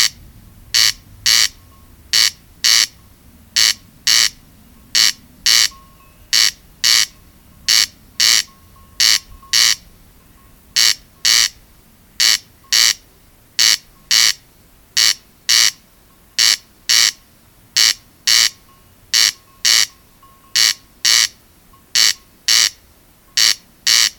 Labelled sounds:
Corn Crake (Crex crex)
- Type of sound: song